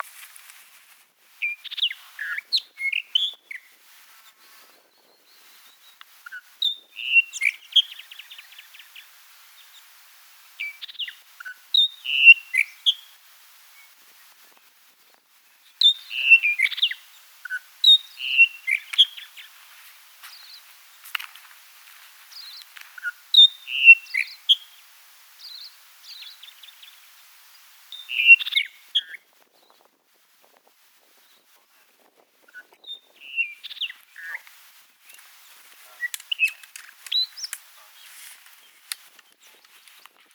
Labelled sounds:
Black-throated Whipbird (Psophodes nigrogularis)
- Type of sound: song
- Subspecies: nigrogularis
- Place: Cheynes, City of Albany, Western Australia, Australia
- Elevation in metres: 30
- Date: 2018-12-04 06:30
- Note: Natural song of single individual perched on bush about 15 meters distant in early morning as fog lifts